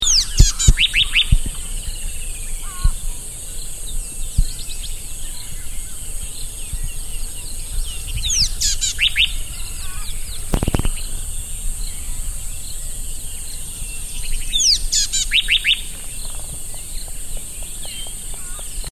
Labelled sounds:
Rattling Cisticola (Cisticola chiniana)
- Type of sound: Song
- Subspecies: chiniana
- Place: Nylsvley Nature Reserve, South Africa
- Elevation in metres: 1110
- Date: 2009-12-21 05:29